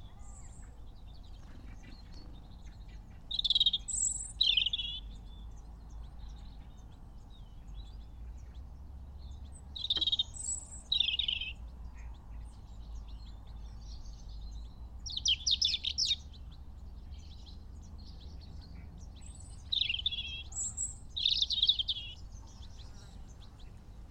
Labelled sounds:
European Robin (Erithacus rubecula)
- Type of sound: song